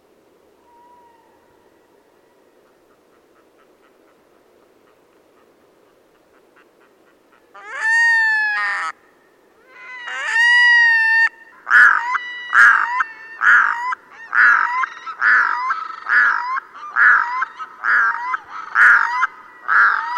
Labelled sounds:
Red-throated Loon (Gavia stellata)